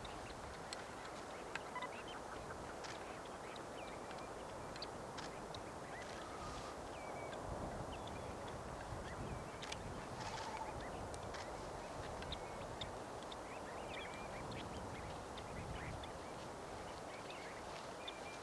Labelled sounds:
Dunlin (Calidris alpina)